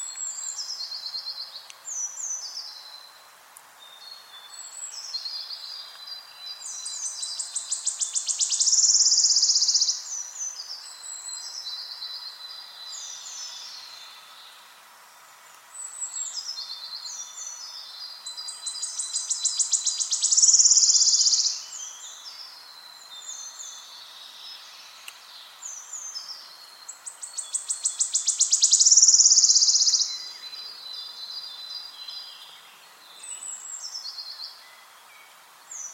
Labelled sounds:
Wood Warbler (Phylloscopus sibilatrix)